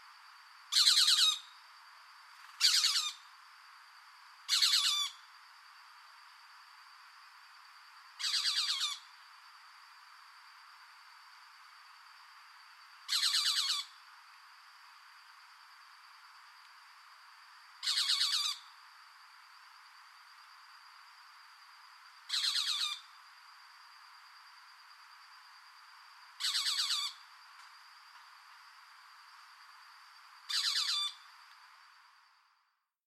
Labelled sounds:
Boat-billed Flycatcher (Megarynchus pitangua)
- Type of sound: call
- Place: Vilcabamba, Loja, Ecuador
- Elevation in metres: 1600
- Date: 2014-12-08 17:00